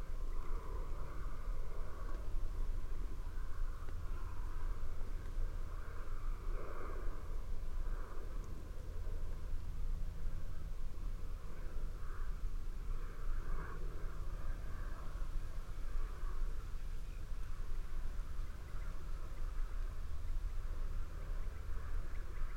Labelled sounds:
Common Quail (Coturnix coturnix)
- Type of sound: call